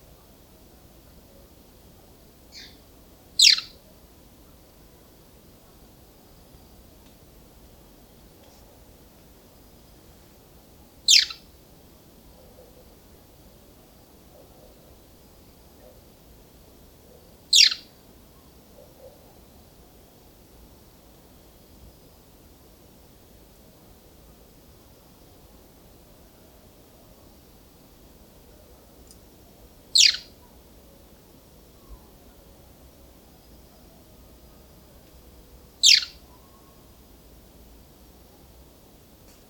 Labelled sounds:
White-bearded Manakin (Manacus manacus)
- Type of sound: call
- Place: Guarau, Peruibe, Sao Paulo, Brazil
- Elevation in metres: 10
- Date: 2018-07-12 17:30